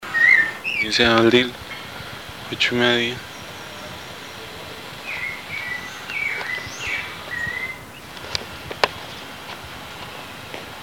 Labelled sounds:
Clay-colored Thrush (Turdus grayi)
- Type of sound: song
- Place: Cahuita, Limon, Costa Rica
- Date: 2006-04-15 8:30